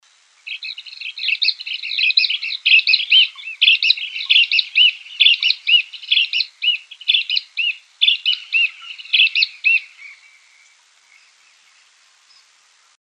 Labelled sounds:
Lesser Wagtail-Tyrant (Stigmatura napensis)
- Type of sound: song
- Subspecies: bahiae
- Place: Canudos, Bahia, Brazil
- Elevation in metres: 400
- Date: 2011-08-02